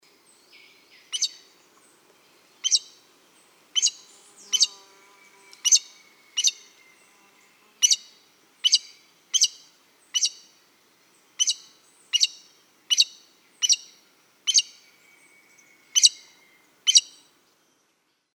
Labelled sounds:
Black-necked Aracari (Pteroglossus aracari)
- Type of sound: call
- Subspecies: aracari
- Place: Boa Nova, BA - wet forest, Brazil
- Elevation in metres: 825
- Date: 2001-11-08 06:06